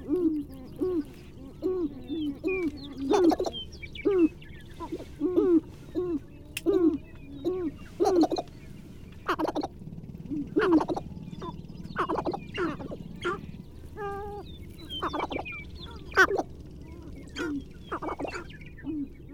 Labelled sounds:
Sharp-tailed Grouse (Tympanuchus phasianellus)
- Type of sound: lekking